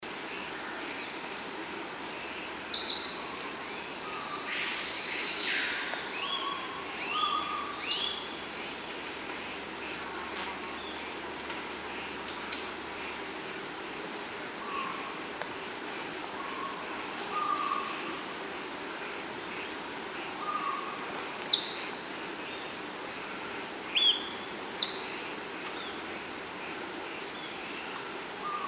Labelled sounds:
Red-billed Pied Tanager (Lamprospiza melanoleuca)
- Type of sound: call
- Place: Floresta Nacional do Tapajós, km67, Brazil
- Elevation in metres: 170
- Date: 2000-11-26 08:42